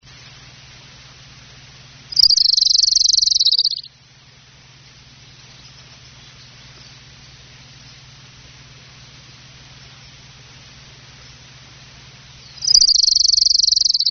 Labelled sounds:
Orange-crowned Warbler (Leiothlypis celata)
- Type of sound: song
- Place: Marin County, United States
- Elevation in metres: 100
- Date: 1976-04-04 07:00